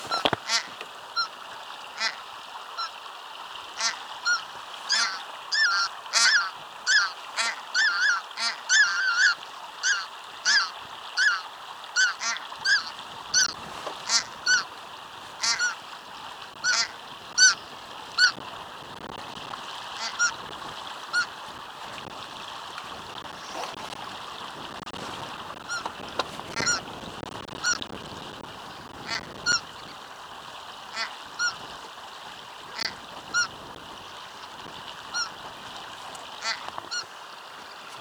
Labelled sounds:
Pink-footed Goose (Anser brachyrhynchus)
- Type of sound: alarm call
- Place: Eastern Region, Iceland
- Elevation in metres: 440
- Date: 2018-08-02 09:00